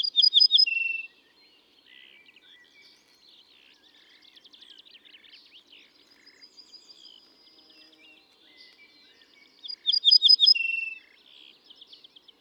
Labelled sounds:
Ortolan Bunting (Emberiza hortulana)
- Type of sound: song